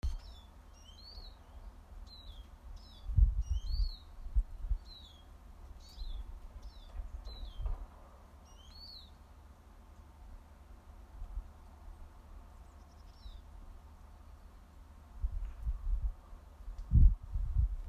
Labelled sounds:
Eurasian Siskin (Spinus spinus)
- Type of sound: call
- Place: Uppsala, Uppsala län, Sweden
- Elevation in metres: 20
- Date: 2019-12-06 10:00